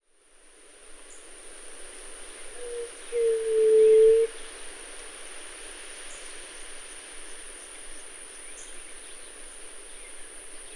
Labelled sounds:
White-tipped Dove (Leptotila verreauxi)
- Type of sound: song
- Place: Welder Wildlife Refuge, San Patricio County, Texas, United States
- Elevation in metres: 12
- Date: 2008-05-30 17:32